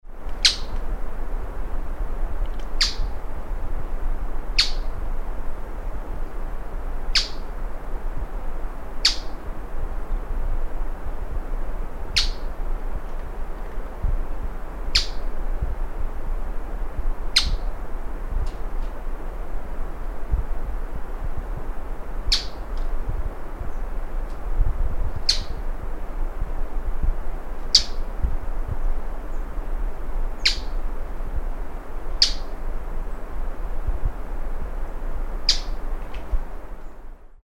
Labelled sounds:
Peruvian Treehunter (Thripadectes scrutator)
- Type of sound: call
- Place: Layamani area, Japumayo Valley, Cusco, Peru
- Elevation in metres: 3000
- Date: 2009-06-13 11:00